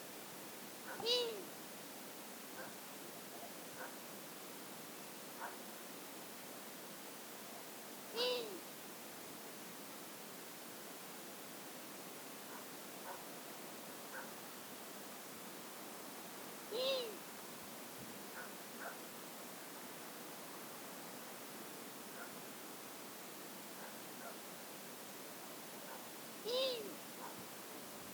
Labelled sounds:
Long-eared Owl (Asio otus)
- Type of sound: call
- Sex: male
- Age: adult
- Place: Gmina Czchów (near Złota), Powiat brzeski, Małopolskie, Poland
- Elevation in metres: 260
- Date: 2021-03-06 20:00